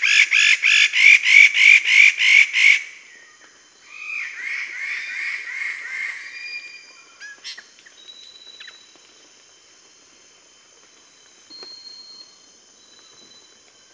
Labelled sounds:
Standardwing (Semioptera wallacii)
- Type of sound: song